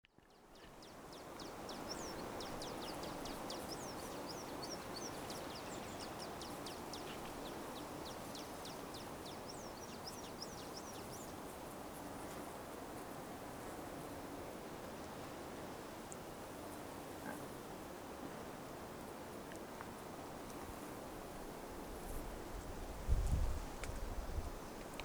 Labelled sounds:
Wine-throated Hummingbird (Selasphorus ellioti)
- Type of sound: call, song
- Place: Cusuco National Park, Honduras
- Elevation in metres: 2055
- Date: 2015-06-15 12:00